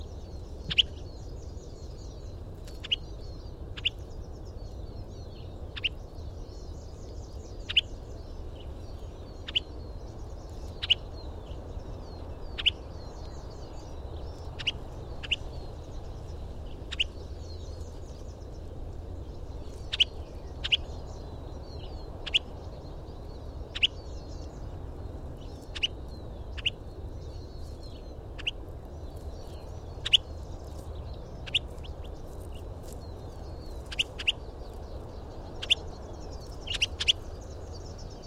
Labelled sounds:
Grey Silky-flycatcher (Ptiliogonys cinereus)
- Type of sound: call
- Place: Monte Alban, Oaxaca, Mexico
- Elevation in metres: 1900
- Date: 2015-06-26 10:00
- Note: wildtronics female